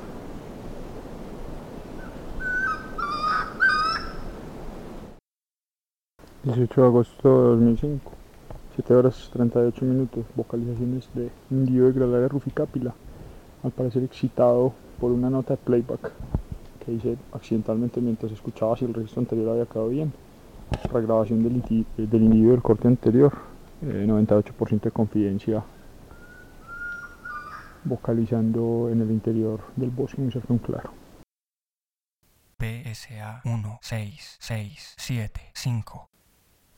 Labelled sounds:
Chestnut-crowned Antpitta (Grallaria ruficapilla)
- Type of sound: song